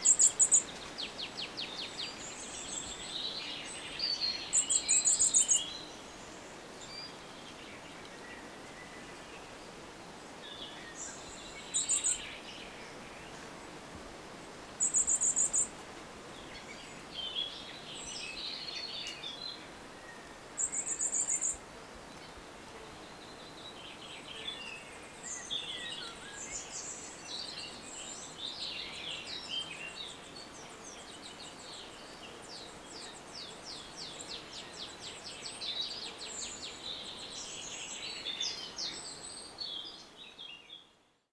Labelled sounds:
Goldcrest (Regulus regulus)